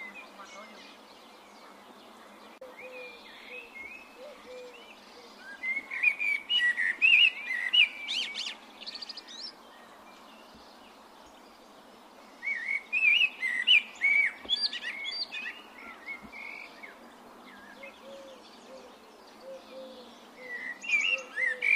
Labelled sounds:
Common Blackbird (Turdus merula)
- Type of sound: song